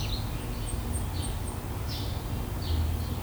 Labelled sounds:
Blackpoll Warbler (Setophaga striata)
- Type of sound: song
- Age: adult
- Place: 3914 McKinley Street NW (Home 2022-Present), United States
- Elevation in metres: 100
- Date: 2023-05-09 15:19
- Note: Heard in the back garden